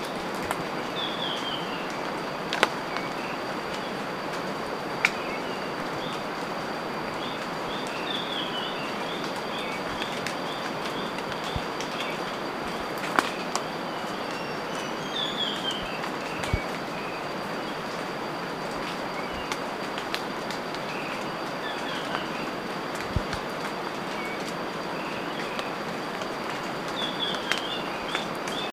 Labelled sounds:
Buff-throated Foliage-gleaner (Automolus ochrolaemus)
- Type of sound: song